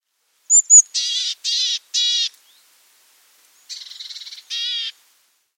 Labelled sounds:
Willow Tit (Poecile montanus)
- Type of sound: alarm call, call
- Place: Tromsdalen, Verdal, Nord-Trøndelag, Norway
- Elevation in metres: 260
- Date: 2016-10-18 12:30